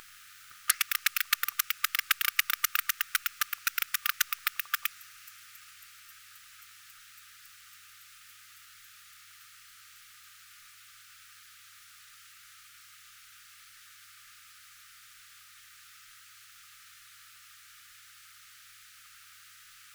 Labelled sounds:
Hvar Saw Bush-cricket (Barbitistes kaltenbachi)
- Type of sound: calling song
- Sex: male
- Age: adult
- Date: 2006-05-31
- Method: studio recording
- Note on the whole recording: original filename: BAKA0604.wav, Mikro in Röhrchen, 1 kHz Hochpass, nach 19:30